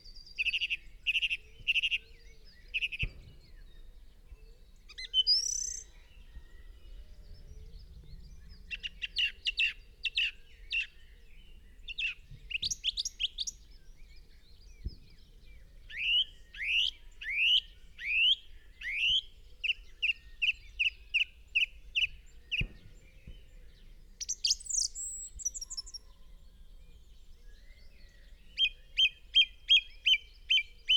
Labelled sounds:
Song Thrush (Turdus philomelos)
- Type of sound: song